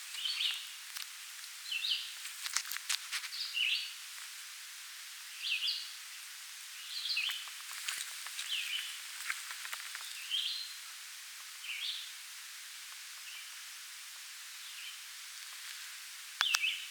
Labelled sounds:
Red-eyed Vireo (Vireo olivaceus)
- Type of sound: song
- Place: Stratton Pond Tenting Area (near Stratton), Windham County, Vermont, United States
- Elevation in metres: 800
- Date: 2023-09-03 11:30